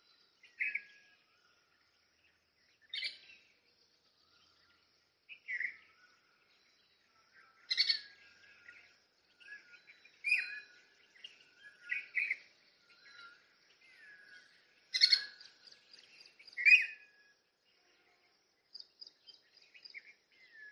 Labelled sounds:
Jacobin Cuckoo (Clamator jacobinus)
- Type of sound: song